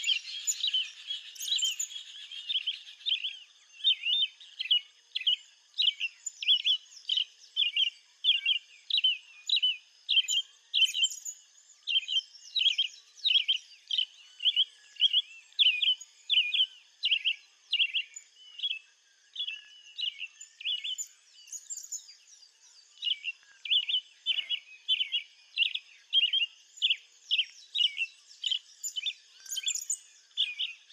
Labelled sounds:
Black-billed Thrush (Turdus ignobilis)
- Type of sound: song